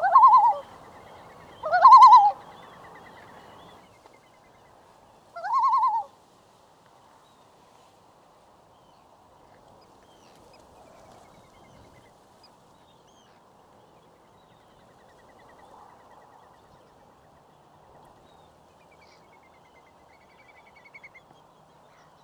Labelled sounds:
Common Loon (Gavia immer)
- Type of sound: call